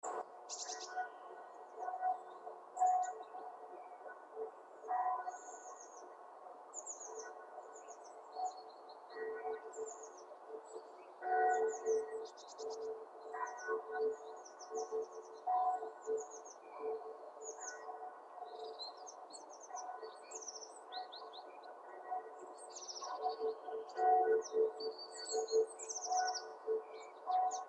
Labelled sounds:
Eurasian Blue Tit (Cyanistes caeruleus)
- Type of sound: call
- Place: Augsburg, Haunstetten-Ost, east of awo-heim in the wood, Germany
- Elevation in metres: 500
- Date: 2018-01-24 09:00